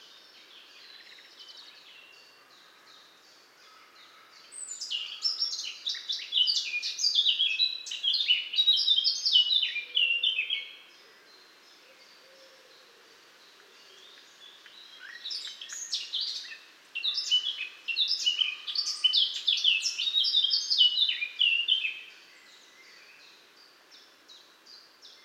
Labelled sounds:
Eurasian Blackcap (Sylvia atricapilla)
- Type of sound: song